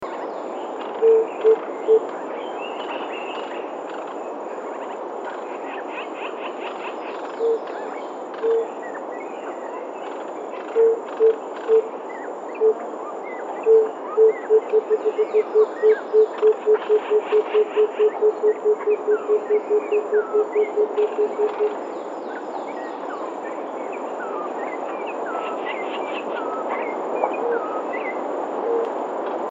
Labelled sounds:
Tambourine Dove (Turtur tympanistria)
- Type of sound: song
- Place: Dzalamyama - s of lodge nr dambo, Central Region, Malawi
- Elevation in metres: 1200
- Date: 2015-12-14 09:45